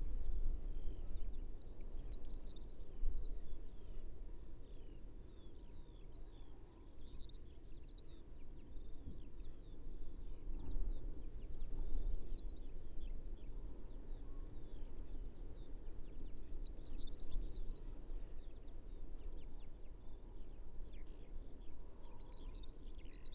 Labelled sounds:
Corn Bunting (Emberiza calandra)
- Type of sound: song